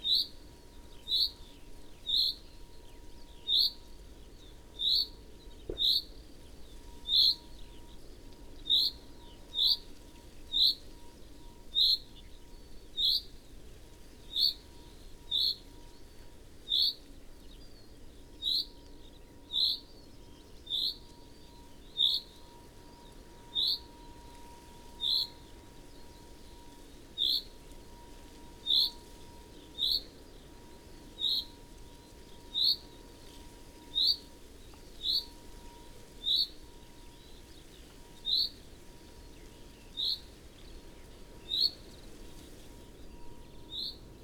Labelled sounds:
Common Chaffinch (Fringilla coelebs)
- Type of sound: call